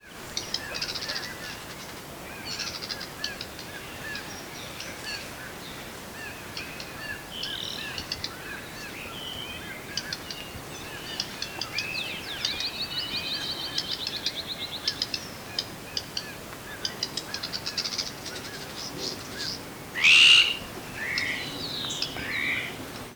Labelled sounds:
Black Redstart (Phoenicurus ochruros)
- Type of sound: alarm call, call
- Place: Santo Estêvão, Tavira, Faro, Portugal
- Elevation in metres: 10
- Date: 2019-11-18 17:14